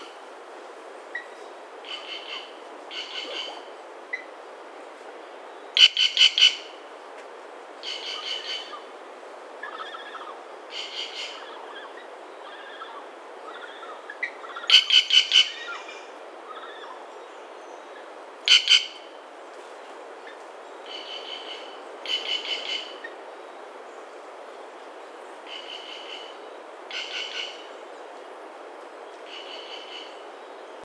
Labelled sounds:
Inca Jay (Cyanocorax yncas)
- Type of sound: call